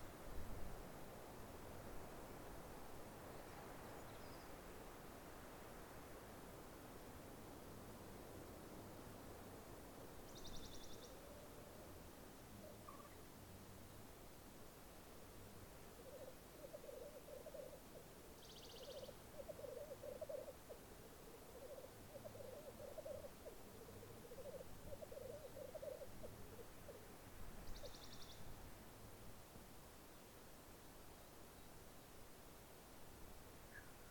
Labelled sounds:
Black Grouse (Lyrurus tetrix)
- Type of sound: song